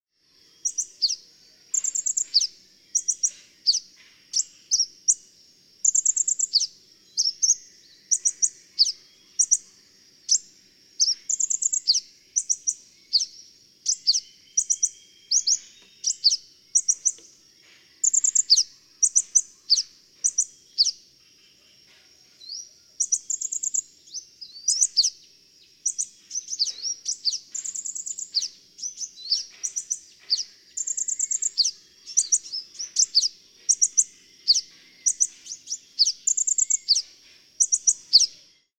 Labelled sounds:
Van Hasselt's Sunbird (Leptocoma brasiliana)
- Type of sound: song
- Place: Rainforest Discovery Center, Sepilok, Sabah, Borneo, Malaysia
- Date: 2017-02-10 06:45